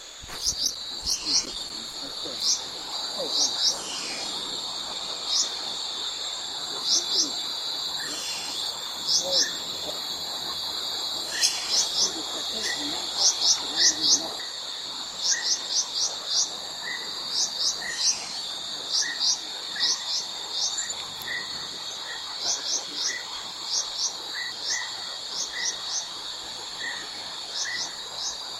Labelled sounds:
Crimson-breasted Flowerpecker (Prionochilus percussus)
- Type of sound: call
- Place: Borneo Rainforest Lodge, Danum Valley, Sabah, Borneo, Malaysia
- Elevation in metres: 170
- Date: 2015-01-14 17:30